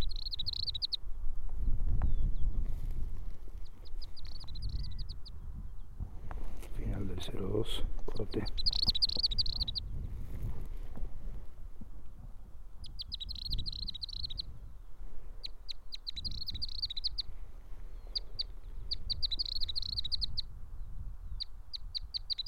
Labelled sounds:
Buff-winged Cinclodes (Cinclodes fuscus)
- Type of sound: song